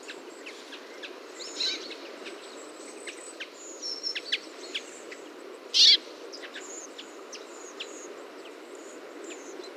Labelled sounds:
Brambling (Fringilla montifringilla)
- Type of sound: call, flight call
- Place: Greifswalder Oie, Mecklenburg-Vorpommern, Germany
- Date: 2008-10-25